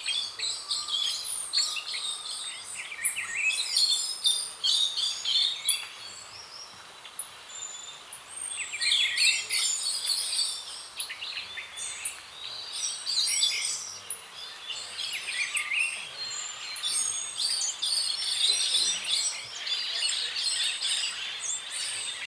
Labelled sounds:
Blacksmith Thrush (Turdus subalaris)
- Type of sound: song